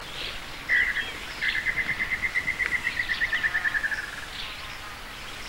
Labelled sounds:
Small-billed Tinamou (Crypturellus parvirostris)
- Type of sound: song
- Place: Lagoa Grande area, Pernambuco, Brazil
- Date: 2004-01-28 07:15
- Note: ID certainty 100%. (Archiv. tape 303 side A track 45 seq. B)